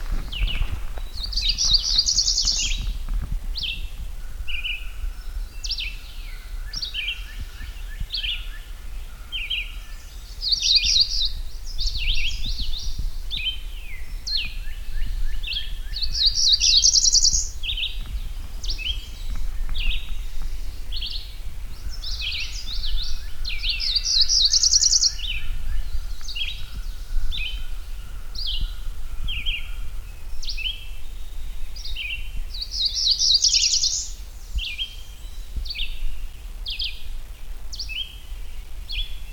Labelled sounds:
Cerulean Warbler (Setophaga cerulea)
- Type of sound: song
- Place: Michigan, Pinckney SRA, United States
- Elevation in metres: 250
- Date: 2008-05-23 10:00